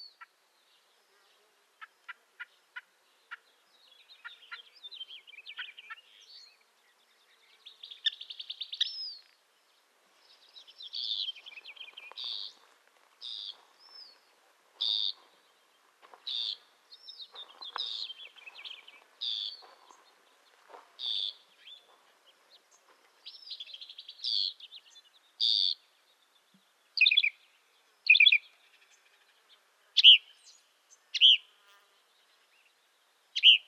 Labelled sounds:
Northern Mockingbird (Mimus polyglottos)
- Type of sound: song